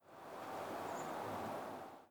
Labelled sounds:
Common Blackbird (Turdus merula)
- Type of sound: call
- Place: MONT Route de Wibrin (near Mont-Houffalize), Luxembourg, Wallonie, Belgium
- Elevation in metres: 440
- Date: 2018-11-10 07:30